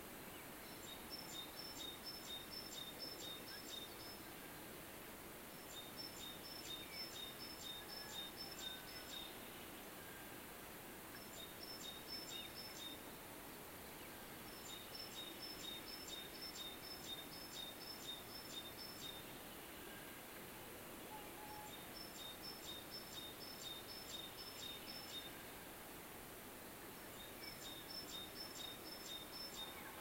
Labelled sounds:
Great Tit (Parus major)
- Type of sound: song
- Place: Dubrava, Brescki rajon, Brest Region, Belarus
- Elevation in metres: 160
- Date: 2022-04-15 06:25